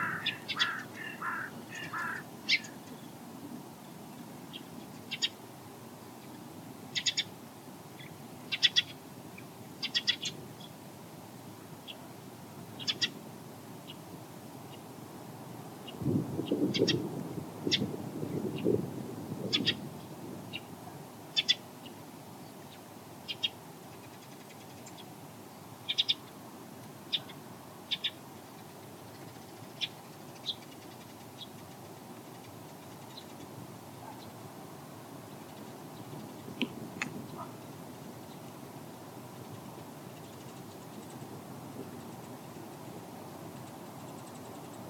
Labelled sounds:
Eurasian Tree Sparrow (Passer montanus)
- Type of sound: call